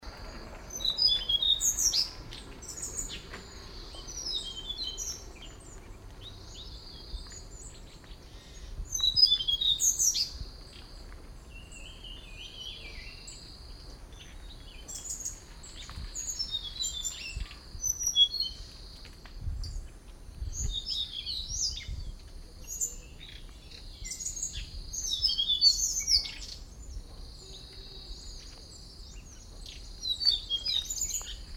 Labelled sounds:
Tickell's Blue Flycatcher (Cyornis tickelliae)
- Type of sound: song
- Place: Betki-Khandola, North Goa, Goa, India
- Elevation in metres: 50
- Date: 2015-11-01 08:00